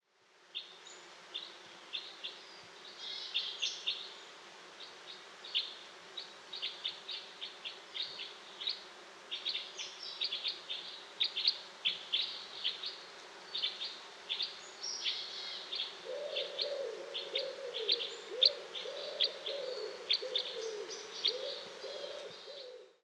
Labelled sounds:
Red Crossbill (Loxia curvirostra)
- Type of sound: flight call
- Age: juvenile
- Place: Kåddis, Umeå, Västerbottens län, Sweden
- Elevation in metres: 60
- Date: 2023-07-22 07:00